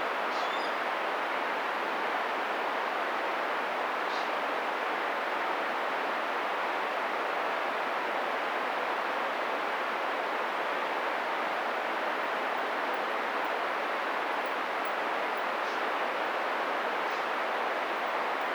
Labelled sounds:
Harris's Hawk (Parabuteo unicinctus)